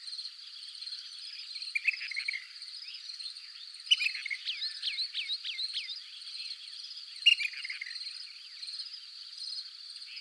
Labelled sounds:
Ash-throated Flycatcher (Myiarchus cinerascens)
- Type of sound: dawn song